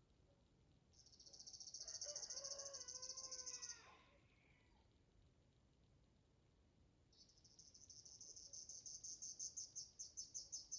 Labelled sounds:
Cyprus Wheatear (Oenanthe cypriaca)
- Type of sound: song